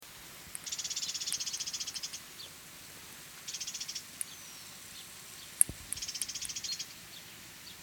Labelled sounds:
House Sparrow (Passer domesticus)
- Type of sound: call
- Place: Campo Charro (near Cabrerizos), Salamanca, Castile and León, Spain
- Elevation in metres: 800
- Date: 2022-07-29 09:00